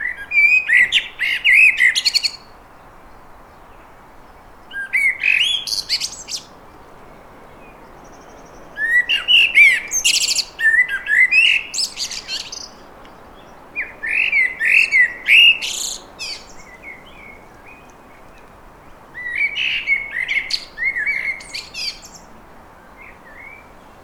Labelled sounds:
Common Blackbird (Turdus merula)
- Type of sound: song